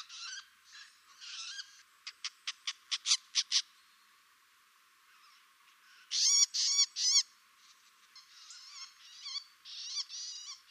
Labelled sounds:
Red-backed Shrike (Lanius collurio)
- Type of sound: call